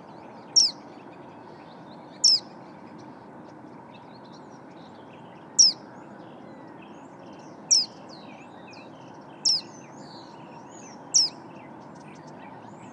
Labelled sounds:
Verdin (Auriparus flaviceps)
- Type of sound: call